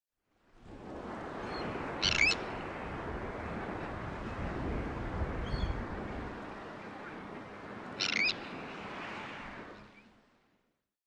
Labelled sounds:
Sandwich Tern (Thalasseus sandvicensis)
- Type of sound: flight call
- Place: Dawlish Warren National Nature Reserve, Devon, United Kingdom
- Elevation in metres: 0
- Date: 2016-07-31 16:30
- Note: habitat: beach behaviour: adult and juvenile birds flying towards land